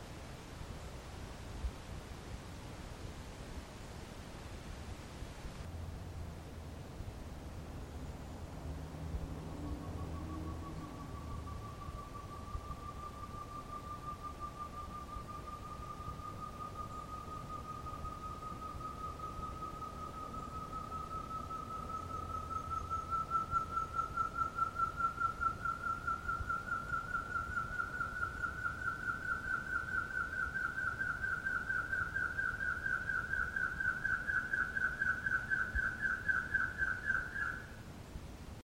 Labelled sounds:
Schwartz's Antthrush (Chamaeza turdina)
- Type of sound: song